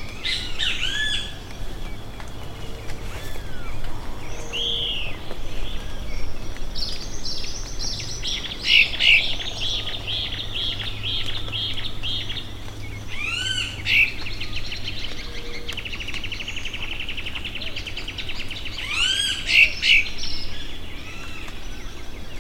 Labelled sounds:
Pale-breasted Thrush (Turdus leucomelas)
- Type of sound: call